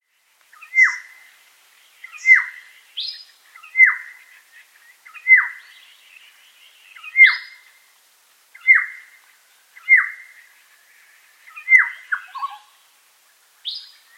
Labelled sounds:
Black-headed Oriole (Oriolus larvatus)
- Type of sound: duet, song
- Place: Ndlambe Local Municipality (near Port Alfred), Western District, Eastern Cape, South Africa
- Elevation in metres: 150
- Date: 2022-06-02 11:08
- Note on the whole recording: Single note from one bird, then changing to a more melodious song in reply to a second bird. Recorded in a forested valley